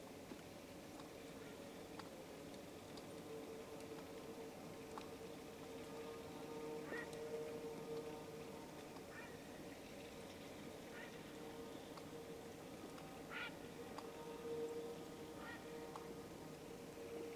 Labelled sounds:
Grey Heron (Ardea cinerea)
- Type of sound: nocturnal flight call
- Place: BARONVILLE Ma campagne (near Beauraing), Namur, Wallonie, Belgium
- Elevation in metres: 180
- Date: 2022-03-14 00:35